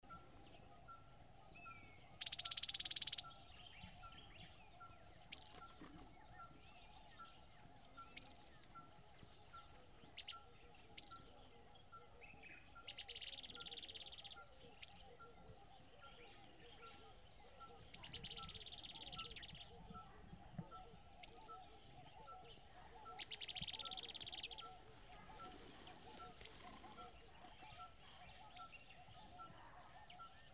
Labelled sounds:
Chestnut-crowned Sparrow-Weaver (Plocepasser superciliosus)
- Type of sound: alarm call, song
- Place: Folonzo, Cascades, Burkina Faso
- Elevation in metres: 280
- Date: 2012-12-13 08:00
- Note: one ind. seen calling with a grasshopper in the bill